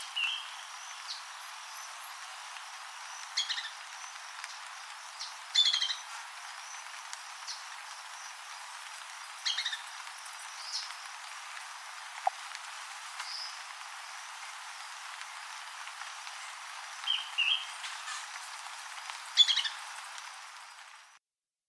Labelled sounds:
Fork-tailed Tody-Tyrant (Hemitriccus furcatus)
- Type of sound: call